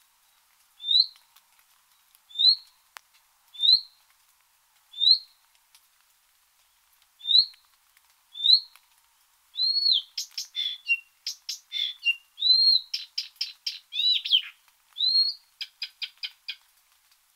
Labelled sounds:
Blyth's Reed Warbler (Acrocephalus dumetorum)